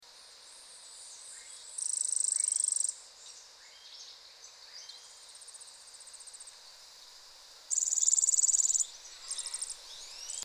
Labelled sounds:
Yellow-faced Grassquit (Tiaris olivaceus)
- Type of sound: song
- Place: Puntarenas, Costa Rica
- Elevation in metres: 1400
- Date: 2013-05-28 05:15